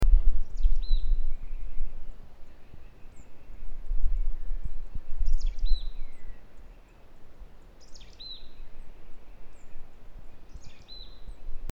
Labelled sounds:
Marsh Tit (Poecile palustris)
- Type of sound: call
- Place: Oberallgäu (near Altusried), Schwaben, Bayern, Germany
- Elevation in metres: 650
- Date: 2018-03-31 15:00